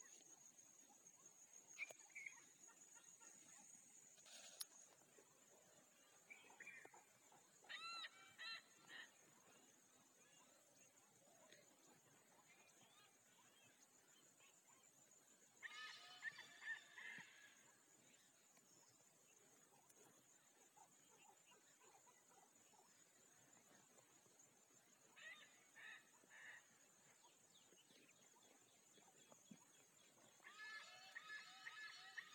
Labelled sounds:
Malabar Pied Hornbill (Anthracoceros coronatus)
- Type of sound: call